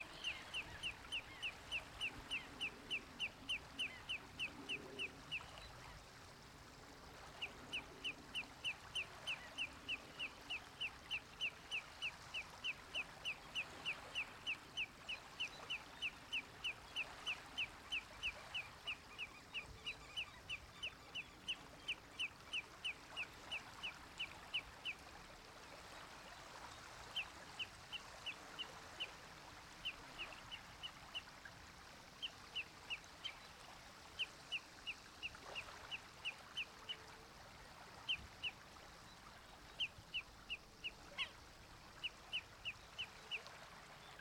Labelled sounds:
Greater Yellowlegs (Tringa melanoleuca)
- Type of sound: call
- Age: adult
- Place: Santa Ana, Federación, Entre Ríos, Argentina
- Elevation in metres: 30
- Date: 2023-03-26 08:30